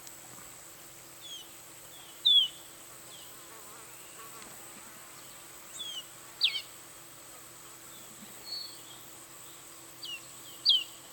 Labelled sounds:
Plumbeous Seedeater (Sporophila plumbea)
- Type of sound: song
- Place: San Joaquin (near Winsor), Mamore, Beni Department, Bolivia
- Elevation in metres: 160
- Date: 2022-01-29 15:16